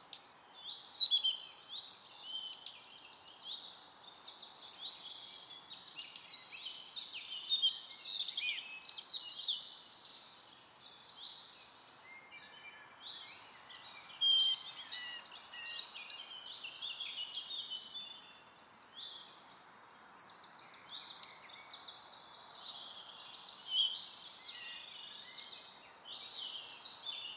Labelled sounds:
Collared Flycatcher (Ficedula albicollis)